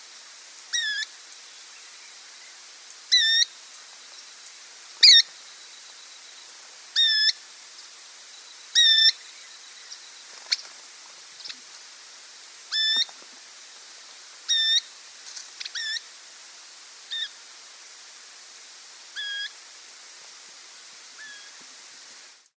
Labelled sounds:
White-lored Spinetail (Synallaxis albilora)
- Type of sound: call